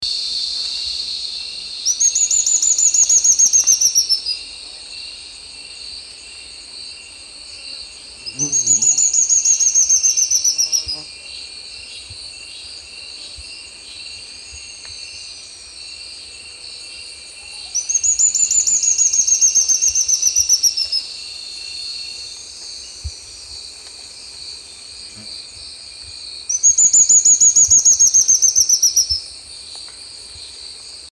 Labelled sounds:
Rio Madeira Stipplethroat (Epinecrophylla amazonica)
- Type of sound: song
- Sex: male
- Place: Humaitá, Amazonas, Brazil
- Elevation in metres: 80
- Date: 2018-08-11 17:30